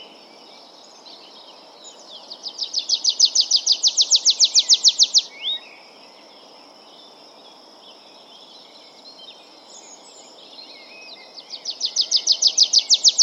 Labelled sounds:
Tree Pipit (Anthus trivialis)
- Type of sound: song